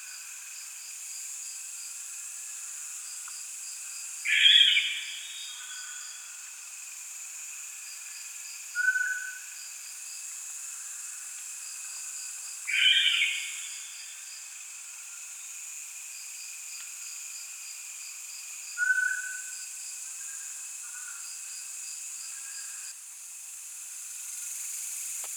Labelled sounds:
Sulawesi Scops Owl (Otus manadensis)
- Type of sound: call